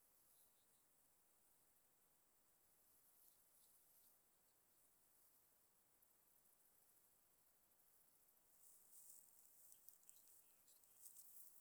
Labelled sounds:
Chorthippus binotatus
- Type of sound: calling song